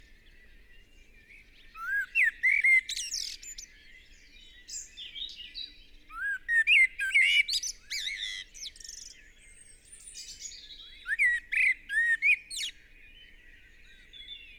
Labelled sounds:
Common Blackbird (Turdus merula)
- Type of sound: song
- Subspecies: merula
- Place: Ryedale District, (near Helperthorpe), North Yorkshire, England, United Kingdom
- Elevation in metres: 80
- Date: 2019-04-16 05:19